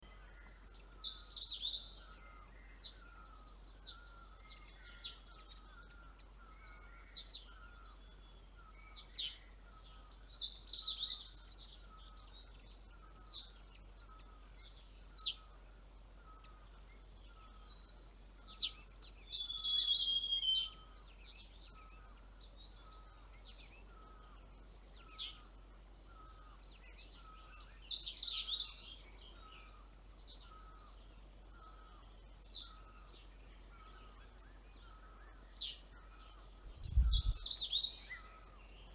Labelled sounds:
Scaly-breasted Cupwing (Pnoepyga albiventer)
- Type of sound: song
- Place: Loleygaon, West Bengal, India
- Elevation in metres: 1700
- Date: 2018-04-16 05:45
- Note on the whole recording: Seen calling